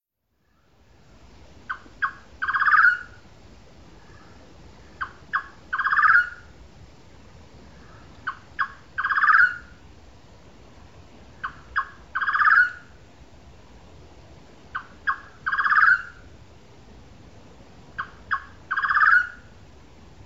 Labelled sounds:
Golden-naped Barbet (Psilopogon pulcherrimus)
- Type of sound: song
- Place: Gunung Trus Madi, Sabah, Malaysia
- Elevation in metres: 2050
- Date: 2016-07-09 13:48
- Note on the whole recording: Mobile phone recording. Faint reply just audible